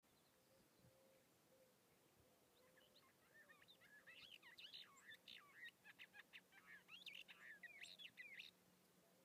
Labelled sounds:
Bendire's Thrasher (Toxostoma bendirei)
- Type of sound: song
- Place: Toltec Hwy, Pinal County, Arizona, United States
- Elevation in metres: 480
- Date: 2016-02-27 07:30